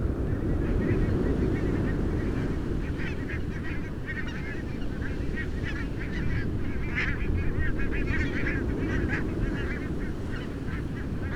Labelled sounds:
Barnacle Goose (Branta leucopsis)
- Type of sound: flight call